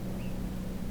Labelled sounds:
Grey-cheeked Thrush (Catharus minimus)
- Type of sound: flight call, nocturnal flight call
- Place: Dover, Kent County, Delaware, United States
- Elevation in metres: 10
- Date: 2016-05-08 01:00